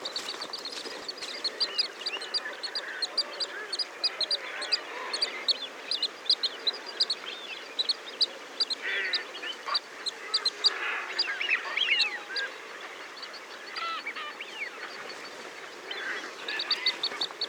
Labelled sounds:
Little Stint (Calidris minuta)
- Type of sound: flight call
- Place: Zavkhan, Uvs, Mongolia
- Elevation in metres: 1100
- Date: 2022-09-05 18:30